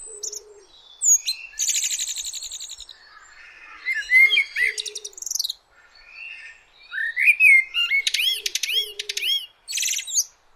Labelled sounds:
Common Blackbird (Turdus merula)
- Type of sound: song